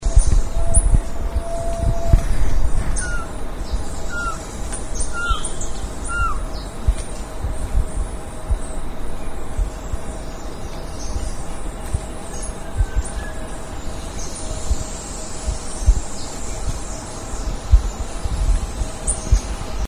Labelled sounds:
Masked Trogon (Trogon personatus)
- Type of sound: song
- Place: FARALLON DE MEDINA, Colombia
- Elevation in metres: 2200